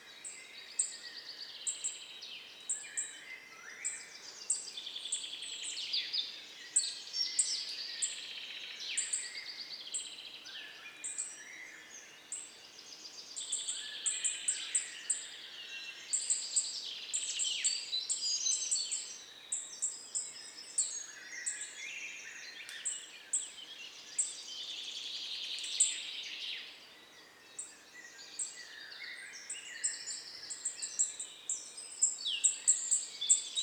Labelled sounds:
Hawfinch (Coccothraustes coccothraustes)
- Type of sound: call